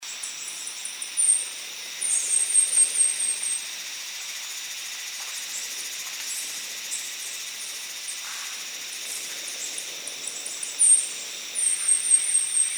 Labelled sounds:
Dotted Tanager (Ixothraupis varia)
- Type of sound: call, song
- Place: Tunnel in Cordillera Escalera, San Martin, Peru
- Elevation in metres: 1100
- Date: 2015-08-01 09:00
- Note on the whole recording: Song and quiet calls from a male well after playback (>10 min) perched about 2-5m up in purple-flowering melastome (Tibouchina sp.?) on steep slope above tunnel